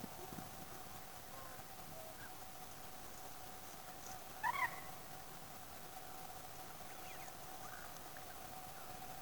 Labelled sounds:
Common Moorhen (Gallinula chloropus)
- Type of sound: call
- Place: Tacumshin Lake (East End), County Wexford, Ireland
- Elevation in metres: 0
- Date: 2023-12-12 02:30
- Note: Nocturnal. One clear call